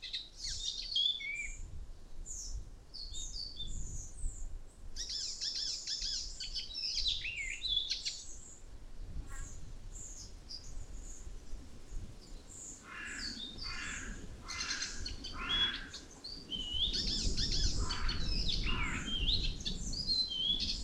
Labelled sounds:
Icterine Warbler (Hippolais icterina)
- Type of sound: song